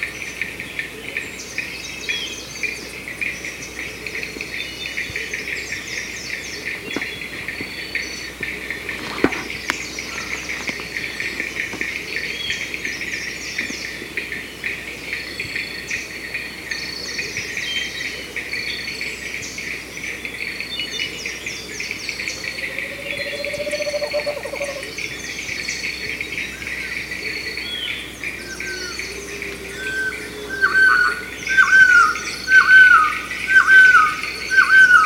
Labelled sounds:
Scaled Antpitta (Grallaria guatimalensis)
- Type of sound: song